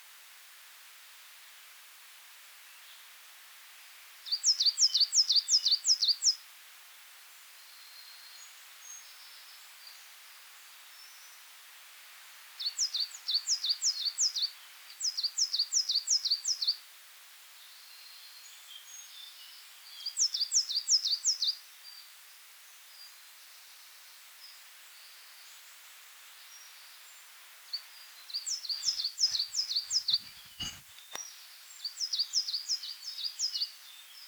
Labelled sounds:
Coal Tit (Periparus ater)
- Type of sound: song
- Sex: male
- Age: adult
- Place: Gmina Łabowa (near Kotów), nowosądecki, Małopolskie, Poland
- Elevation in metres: 750
- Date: 2021-03-14 07:30